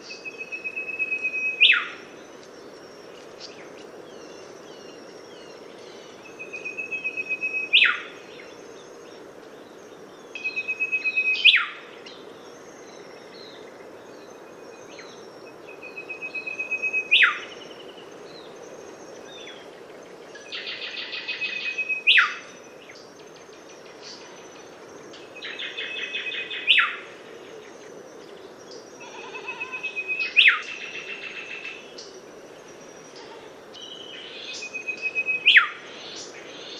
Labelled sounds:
Melanesian Whistler (Pachycephala chlorura)
- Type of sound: song